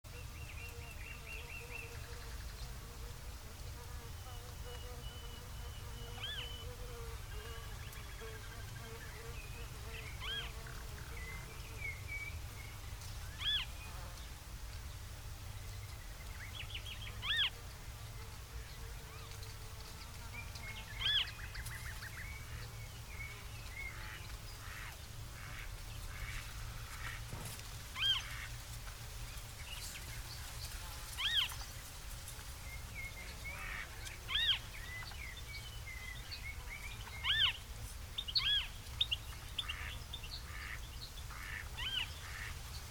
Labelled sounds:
Western Marsh Harrier (Circus aeruginosus)
- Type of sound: call, flight call
- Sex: female, male
- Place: laguna del rincón, córdoba, andalucía, Spain
- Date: 2017-04-10
- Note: Pareja en cortejo. Día de fuerte viento. El hábitat es una laguna con carrizos y demás vegetación palustre rodeada de cultivos